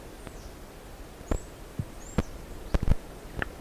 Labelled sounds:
Orinoco Piculet (Picumnus pumilus)
- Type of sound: call
- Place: Ciudad de Piedra, Colombia
- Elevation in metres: 300
- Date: 2019-08-18 11:27
- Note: ID nearly certain but not 100%. I definitively observed a Picumnus pumilus moments before, but did not confirm visually that it was the source of these vocalizations